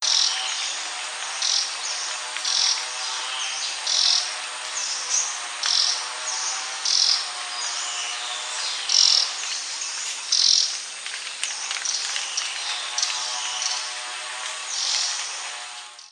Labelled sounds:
Taiga Flycatcher (Ficedula albicilla)
- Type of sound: call
- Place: Phnom Penh, Lvea Em, Kandal Province, Cambodia
- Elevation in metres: 10
- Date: 2019-10-28 07:30